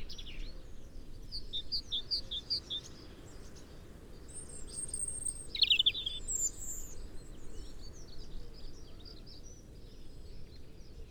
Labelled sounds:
European Robin (Erithacus rubecula)
- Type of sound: song